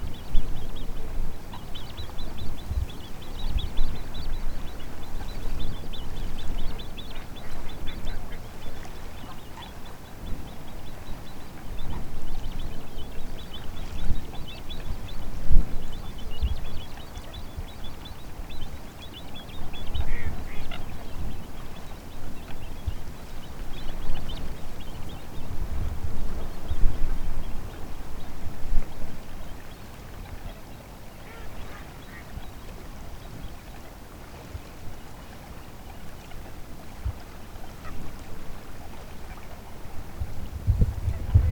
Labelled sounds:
Western Grebe (Aechmophorus occidentalis)
- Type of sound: begging call